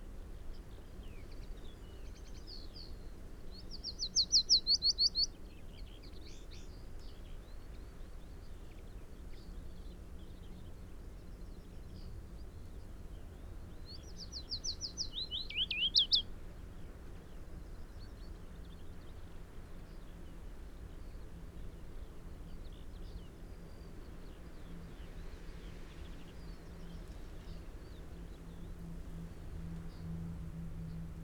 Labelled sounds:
Willow Warbler (Phylloscopus trochilus)
- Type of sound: song